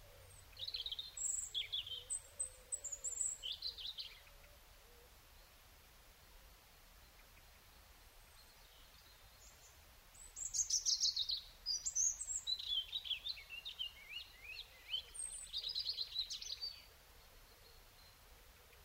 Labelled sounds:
European Robin (Erithacus rubecula)
- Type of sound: song